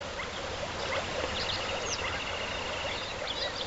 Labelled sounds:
Little Grebe (Tachybaptus ruficollis)
- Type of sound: song
- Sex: male
- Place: Poretskiy rayon, Chuvashia, Russian Federation
- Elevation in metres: 90
- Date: 2013-04-21 04:30